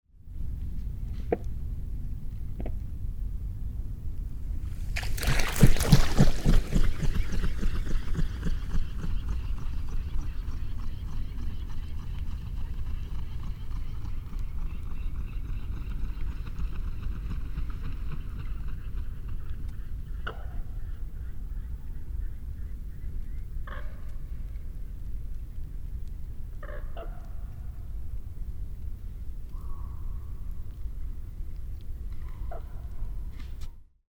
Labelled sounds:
Common Crane (Grus grus)
- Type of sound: call, flight call, wings
- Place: Gmina Kampinos (near Kampinos), warszawski zachodni, mazowieckie, Poland
- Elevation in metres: 90
- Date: 2020-04-03 22:00